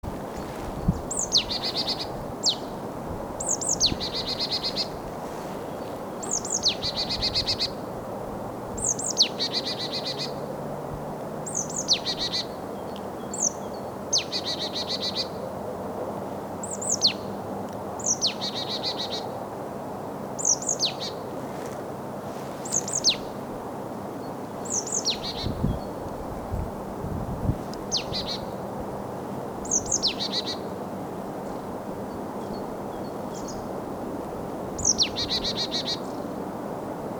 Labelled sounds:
Marsh Tit (Poecile palustris)
- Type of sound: call, song
- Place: Cheboksary, gorod Cheboksary, Chuvashia, Russian Federation
- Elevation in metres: 180
- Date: 2017-03-18 10:00